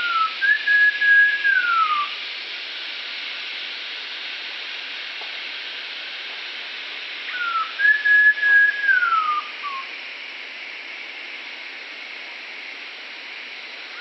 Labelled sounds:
Black-throated Wren-Babbler (Turdinus atrigularis)
- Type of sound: song